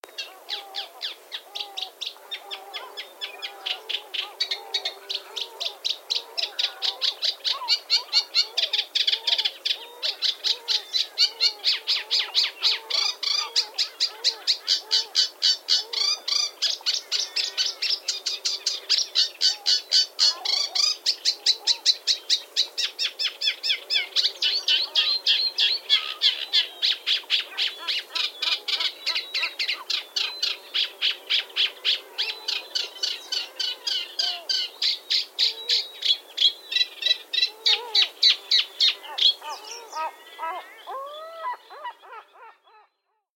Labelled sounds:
Eurasian Reed Warbler (Acrocephalus scirpaceus)
- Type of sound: song
- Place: Chablais de Cudrefin, VD, Switzerland
- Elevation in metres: 420
- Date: 2017-07-06 10:30